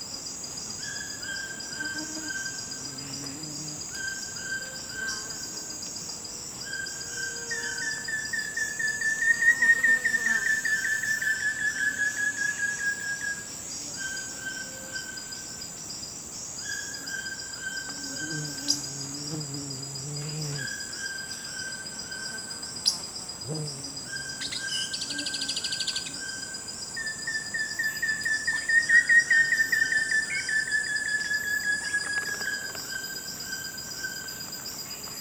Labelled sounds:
Rufous-fronted Antthrush (Formicarius rufifrons)
- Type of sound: song